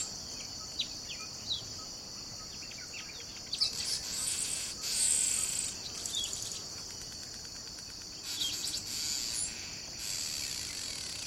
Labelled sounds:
Southern Masked Weaver (Ploceus velatus)
- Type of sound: song